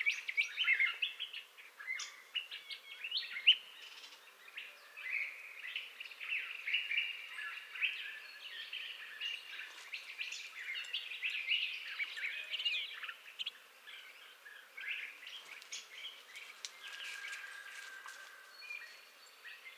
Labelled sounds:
Curve-billed Thrasher (Toxostoma curvirostre)